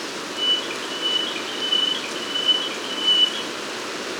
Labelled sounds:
Taiwan Bush Warbler (Locustella alishanensis)
- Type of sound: song
- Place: Guanwu, Taiwan
- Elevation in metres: 2400
- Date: 2020-06-11 06:30